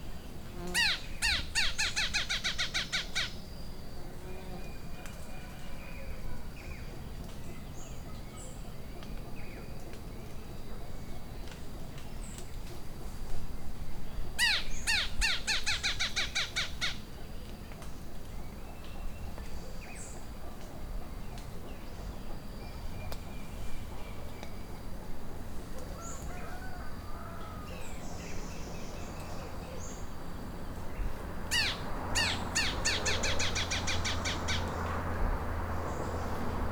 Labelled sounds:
Grey-hooded Flycatcher (Mionectes rufiventris)
- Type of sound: song
- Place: Reserva Biológica Municipal Poço D'Anta, Juiz de Fora, MG., Brazil
- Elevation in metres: 850
- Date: 2015-01-25 06:46